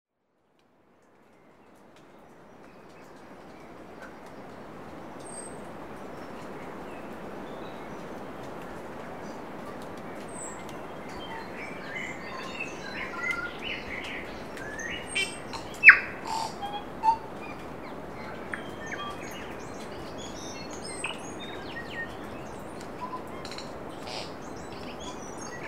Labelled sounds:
Tui (Prosthemadera novaeseelandiae)
- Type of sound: call, song
- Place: Fox River, Buller District, West Coast, New Zealand
- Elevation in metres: 40
- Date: 2016-12-10 10:30
- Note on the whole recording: Individual foraging in trees in wet riverine forest, in between chasing (or being chased by) other tuis. Rather windy. recording was filtered to remove low rumbling noise. Recording Equipment: Sennheiser ME 67, Sounddevices 702